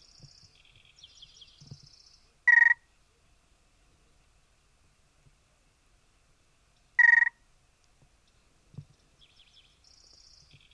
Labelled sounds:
Swinhoe's Rail (Coturnicops exquisitus)
- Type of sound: song